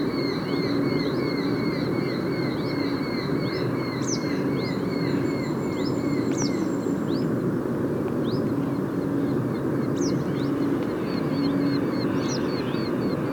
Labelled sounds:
Eurasian Hobby (Falco subbuteo)
- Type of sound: begging call